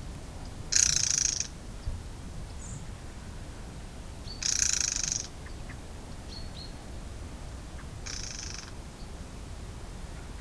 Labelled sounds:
Mistle Thrush (Turdus viscivorus)
- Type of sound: call